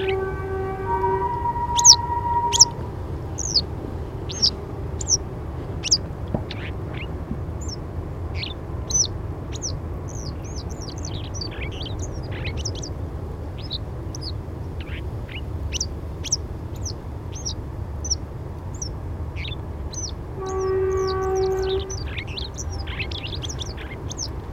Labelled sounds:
Western Yellow Wagtail (Motacilla flava)
- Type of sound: song